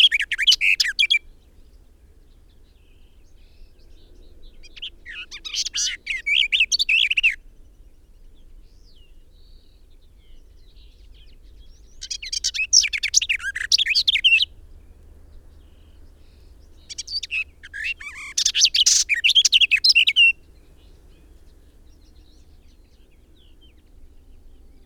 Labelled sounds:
Garden Warbler (Sylvia borin)
- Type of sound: song